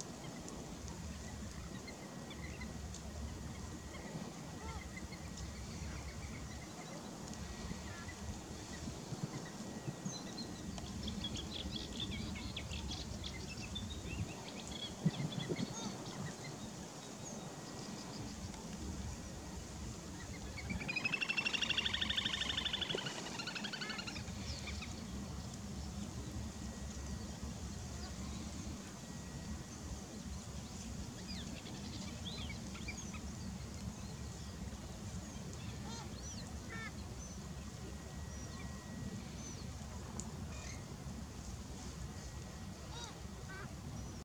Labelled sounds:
Little Grebe (Tachybaptus ruficollis)
- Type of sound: song